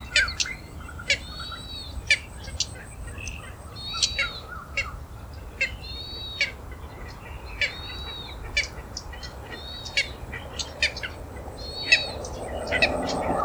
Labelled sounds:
Grey-headed Swamphen (Porphyrio poliocephalus)
- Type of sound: call
- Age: adult
- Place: Ban Khlong Suan (near Tambon Ban Khlong Suan), Amphoe Phra Samut Chedi, Chang Wat Samut Prakan, Thailand
- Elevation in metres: 0
- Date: 2023-12-24 11:28